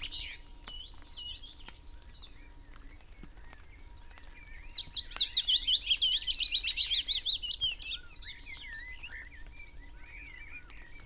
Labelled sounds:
Common Blackbird (Turdus merula)
- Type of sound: song